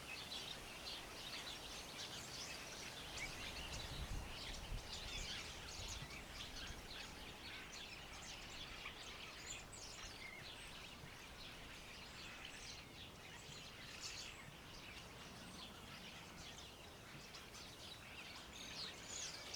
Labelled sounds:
Common Starling (Sturnus vulgaris)
- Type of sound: call